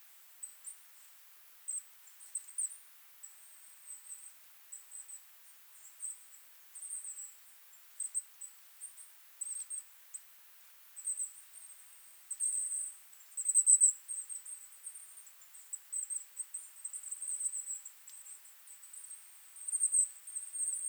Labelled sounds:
Golden-crowned Kinglet (Regulus satrapa)
- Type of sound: call